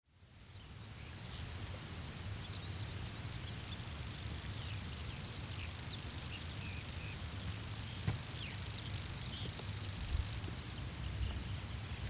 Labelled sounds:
Common Grasshopper Warbler (Locustella naevia)
- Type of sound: song
- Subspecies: naevia
- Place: Magisterkogen, Denmark
- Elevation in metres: 0
- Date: 2012-05-03 08:30
- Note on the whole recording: Different individual from 100298